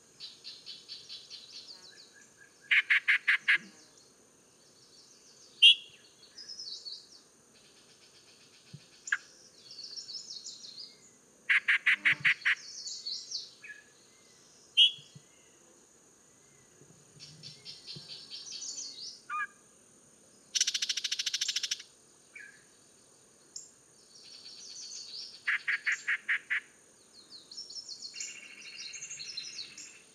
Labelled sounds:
Yellow-breasted Chat (Icteria virens)